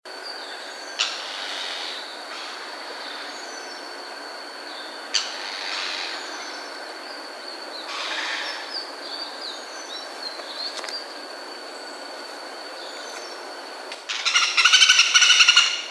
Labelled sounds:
Whitehead's Broadbill (Calyptomena whiteheadi)
- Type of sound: call
- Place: Mt Kinabalu National Park, c1350m on main road up to power station, Sabah, Malaysia
- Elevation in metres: 1380
- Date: 2014-03-28 07:49
- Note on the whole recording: Two birds (only the male seen well, the other unsexed) chasing each other around the canopy, occasionally calling. These calls were the most regularly heard, including the possible flight call starting at 0:14